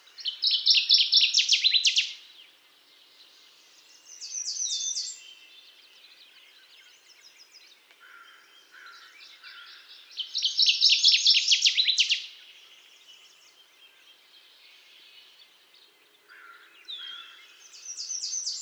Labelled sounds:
Northern Waterthrush (Parkesia noveboracensis)
- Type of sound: song